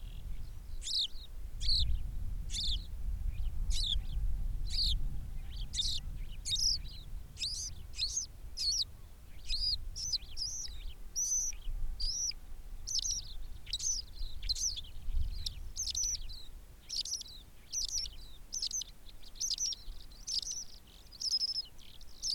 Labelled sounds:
Turkestan Short-toed Lark (Alaudala heinei)
- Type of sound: song